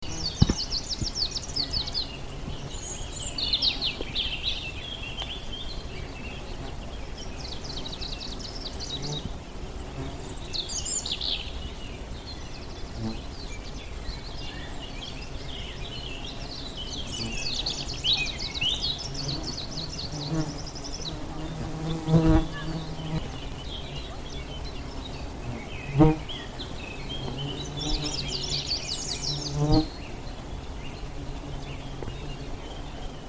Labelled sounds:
Greenish Warbler (Phylloscopus trochiloides)
- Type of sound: song
- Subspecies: viridanus
- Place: Beskid Zywiecki Mountains, Poland
- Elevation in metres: 60
- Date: 2011-06-14